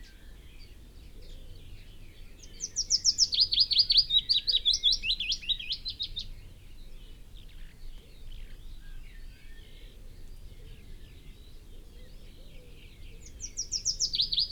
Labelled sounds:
Willow Warbler (Phylloscopus trochilus)
- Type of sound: song
- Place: Ryedale District (near West Lutton), North Yorkshire, England, United Kingdom
- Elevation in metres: 100
- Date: 2012-04-21 07:52